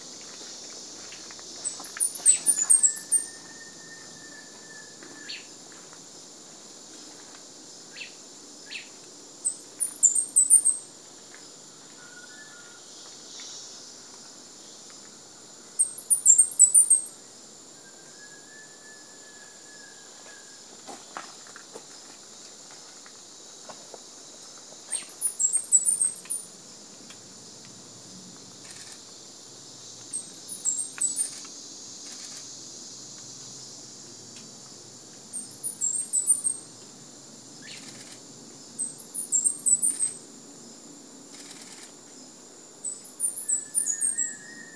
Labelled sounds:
Orange-billed Sparrow (Arremon aurantiirostris)
- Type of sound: song
- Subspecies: aurantiirostris
- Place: Carara NP Loop trail, Costa Rica
- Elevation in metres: 90
- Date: 2019-07-27 12:00